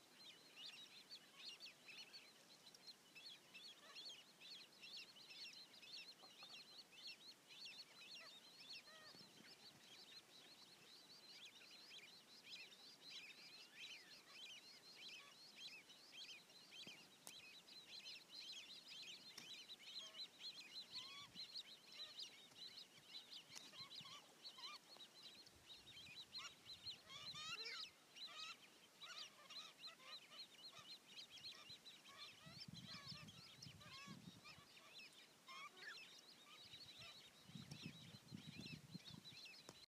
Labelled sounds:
Hooded Grebe (Podiceps gallardoi)